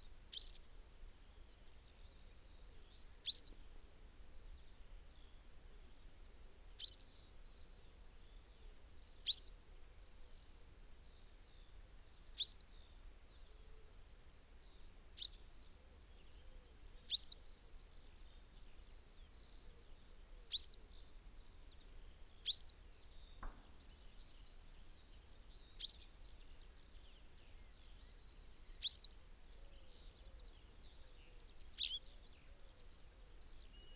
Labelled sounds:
Western Yellow Wagtail (Motacilla flava)